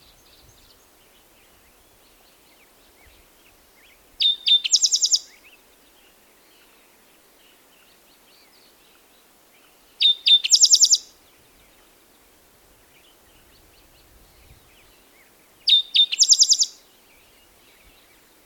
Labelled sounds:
Spotted Towhee (Pipilo maculatus)
- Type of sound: song